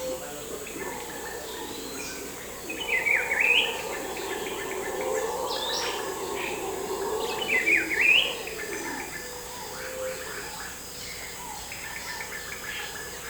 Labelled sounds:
Rufous-browed Peppershrike (Cyclarhis gujanensis)
- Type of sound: song